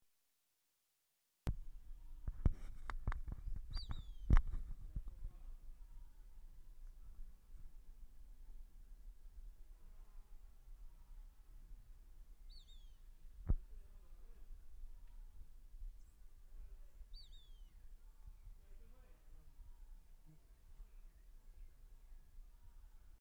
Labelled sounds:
Plumbeous Kite (Ictinia plumbea)
- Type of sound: flight call
- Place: Morro de Calzada, San Martin, Peru
- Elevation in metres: 900
- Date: 2008-04-04 16:45